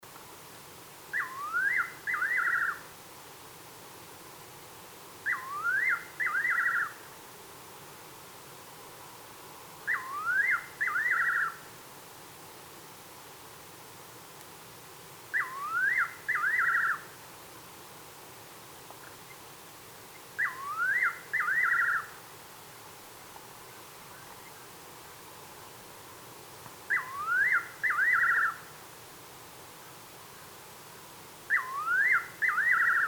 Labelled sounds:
Fiery-necked Nightjar (Caprimulgus pectoralis)
- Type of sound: song
- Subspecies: pectoralis
- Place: Kwaa ttu camp, Swartland Local Municipality, West Coast DC, Western Cape, South Africa
- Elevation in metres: 80
- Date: 2019-10-21 02:58